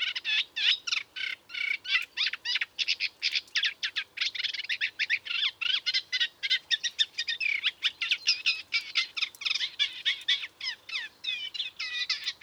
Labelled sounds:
Eurasian Reed Warbler (Acrocephalus scirpaceus)
- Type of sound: song